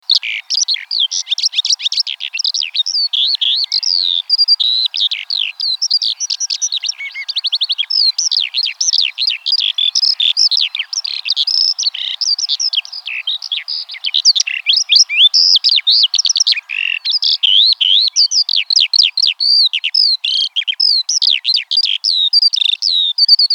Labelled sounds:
Eurasian Skylark (Alauda arvensis)
- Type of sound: song
- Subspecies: arvensis
- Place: Prunay-sur-Essonne, Essonne, Île-de-France, France
- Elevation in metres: 110
- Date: 2008-05-06 09:30